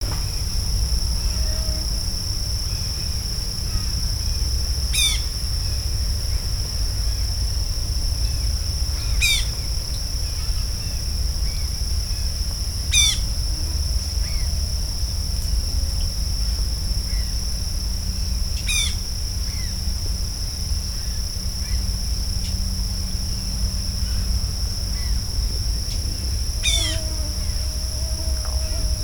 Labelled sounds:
Grey Catbird (Dumetella carolinensis)
- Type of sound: call
- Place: La Turba, Cienaga Zapata, Matanzas, Cuba
- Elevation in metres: 10
- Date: 2014-10-27 07:00
- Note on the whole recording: Unmodified. Tree and shrub habitat bordering sawgrass swamp